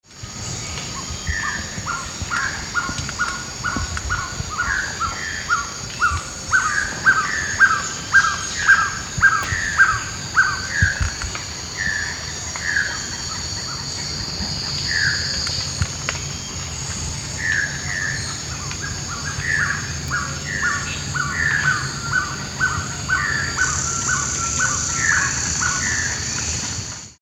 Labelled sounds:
Amazonian Trogon (Trogon ramonianus)
- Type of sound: song
- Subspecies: crissalis
- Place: Orellana: 'Maxus' road km 37 (27 km SSE Pompeya), Ecuador
- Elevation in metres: 250
- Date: 1994-10-31 7:45